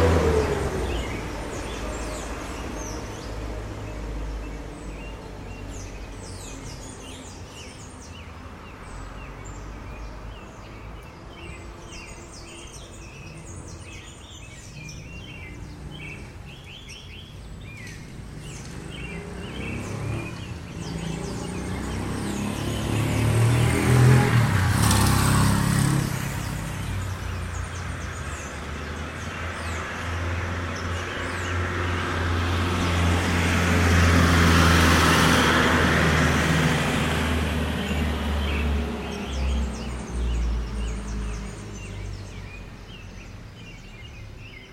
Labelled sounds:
Black-billed Thrush (Turdus ignobilis)
- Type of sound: dawn song